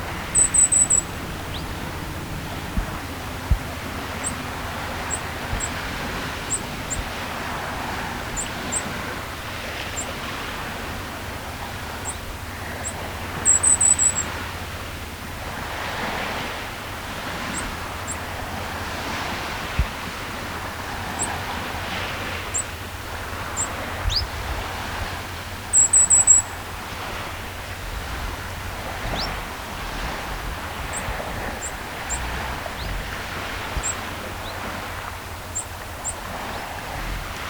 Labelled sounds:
Goldcrest (Regulus regulus)
- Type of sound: call
- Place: Gedser Odde, Gedser Point, most southern point of Scandinavia, Denmark
- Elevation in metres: 8
- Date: 2014-09-29 06:58
- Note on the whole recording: Short rest and feeding before migrating. The species is highly migratory in this area (with great to enormous annual fluctuations)